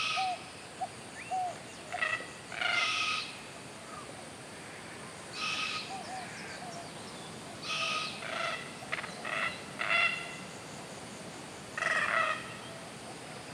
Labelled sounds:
Red-tailed Black Cockatoo (Calyptorhynchus banksii)
- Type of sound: call